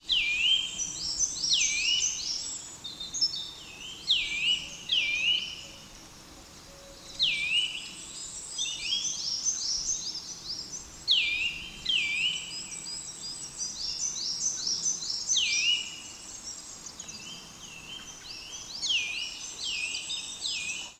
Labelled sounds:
Eurasian Nuthatch (Sitta europaea)
- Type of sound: call
- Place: Parque do Bom Jesus (near Braga), Braga, Braga, Portugal
- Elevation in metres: 400
- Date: 2024-03-19 09:26